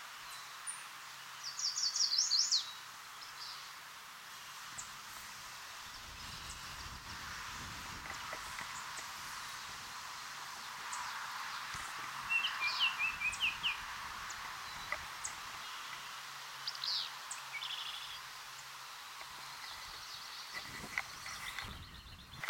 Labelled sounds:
Baltimore Oriole (Icterus galbula)
- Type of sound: song